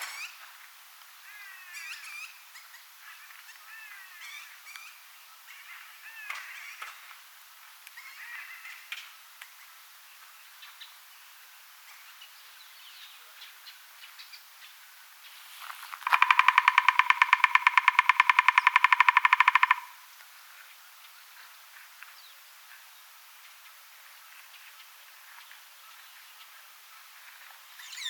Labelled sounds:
Bearded Woodpecker (Chloropicus namaquus)
- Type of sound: drumming